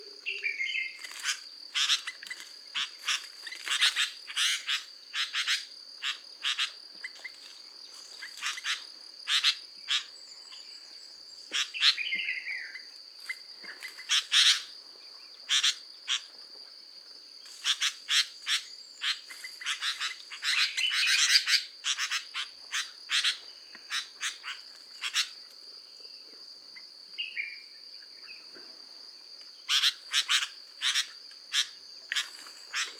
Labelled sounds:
Sooty-headed Bulbul (Pycnonotus aurigaster)
- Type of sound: call
- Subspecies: chrysorrhoides
- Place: Sha Lo Tung, Tai Po, New Territories, Hong Kong, China
- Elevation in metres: 170
- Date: 2011-03-01 07:30